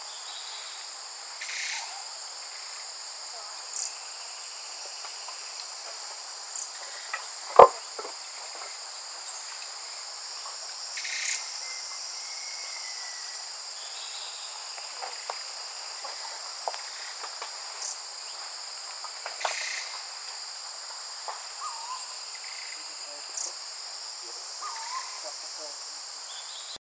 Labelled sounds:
Black-faced Dacnis (Dacnis lineata)
- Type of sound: call